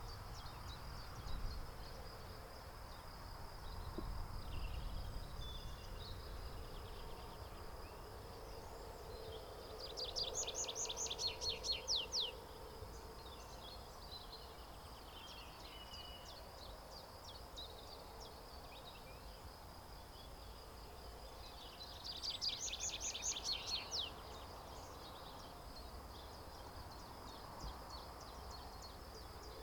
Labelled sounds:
Tree Pipit (Anthus trivialis)
- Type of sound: song